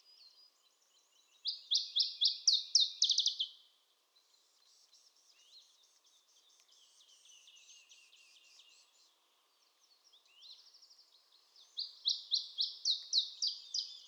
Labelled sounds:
Iberian Chiffchaff (Phylloscopus ibericus)
- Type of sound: song